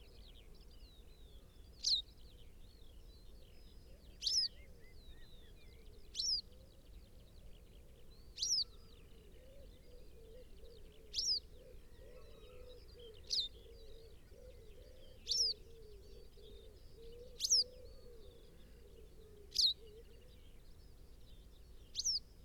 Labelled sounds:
Western Yellow Wagtail (Motacilla flava)